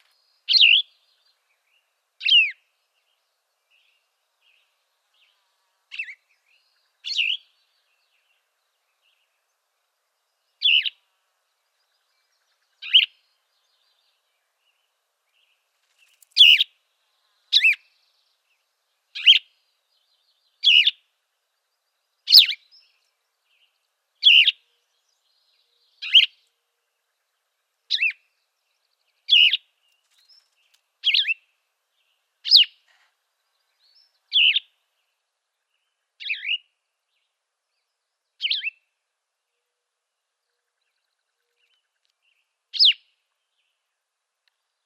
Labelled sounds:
Plumbeous Vireo (Vireo plumbeus)
- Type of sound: song